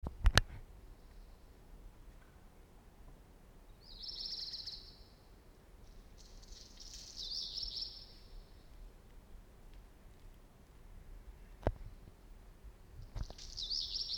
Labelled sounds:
Black Redstart (Phoenicurus ochruros)
- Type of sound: song
- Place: Leszno, Leszno, wielkopolskie, Poland
- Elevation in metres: 100
- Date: 2019-06-26 03:00